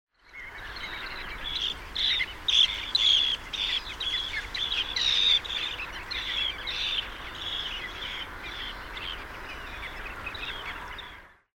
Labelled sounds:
Dunlin (Calidris alpina)
- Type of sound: call, flight call
- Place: Nieuwpoort, West Flanders, Flanders, Belgium
- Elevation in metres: 10
- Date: 2021-03-02 08:30
- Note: Calls of a group in flight